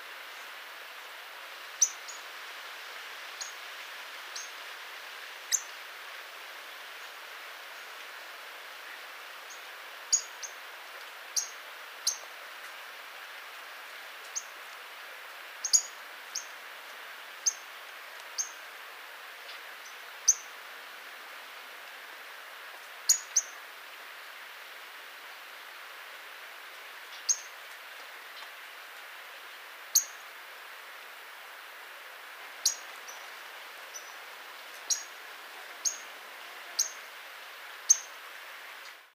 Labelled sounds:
Pyrrhuloxia (Cardinalis sinuatus)
- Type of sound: call